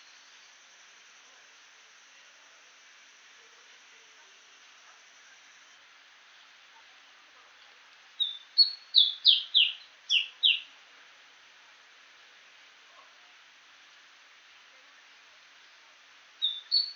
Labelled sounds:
Splendid Sunbird (Cinnyris coccinigastrus)
- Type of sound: song